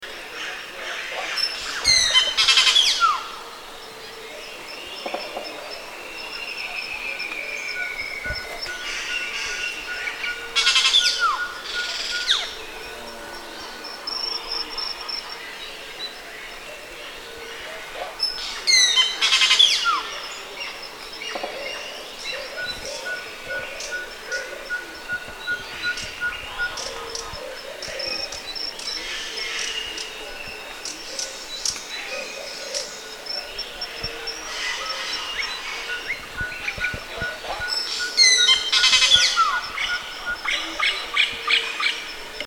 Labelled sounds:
Mexican Cacique (Cassiculus melanicterus)
- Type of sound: call
- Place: La Bajada, San Blas, Nayarit, Mexico
- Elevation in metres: 280
- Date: 2015-04-08 07:36